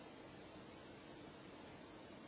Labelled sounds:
European Robin (Erithacus rubecula)
- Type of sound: flight call
- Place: Lekkerkerk, Nederlek, Zuid-Holland, Netherlands
- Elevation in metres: -2
- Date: 2019-09-21 04:26